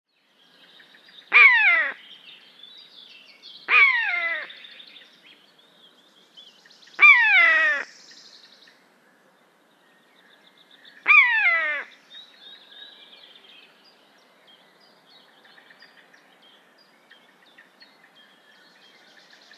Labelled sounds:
Common Buzzard (Buteo buteo)
- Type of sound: call
- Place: Tartu, Tartumaa, Estonia
- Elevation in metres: 70
- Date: 2015-05-23 12:03
- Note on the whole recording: Female calls just before leaving nest after short inspection of the two chicks. Recorded from webcam Buzzard (Hiireviu), Tartu, Tartumaa, Estonia